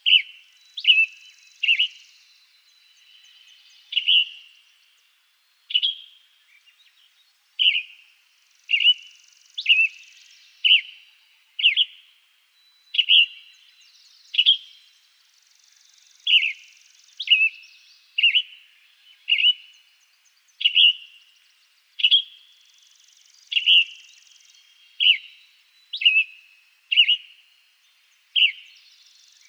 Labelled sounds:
Western Tanager (Piranga ludoviciana)
- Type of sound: song